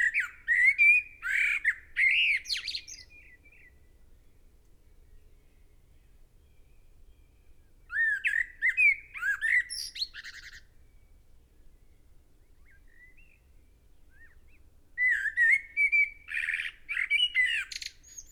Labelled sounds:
Common Blackbird (Turdus merula)
- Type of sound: song